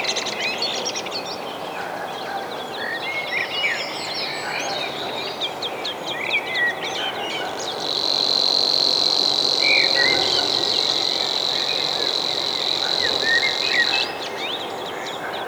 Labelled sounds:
Savi's Warbler (Locustella luscinioides)
- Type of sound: song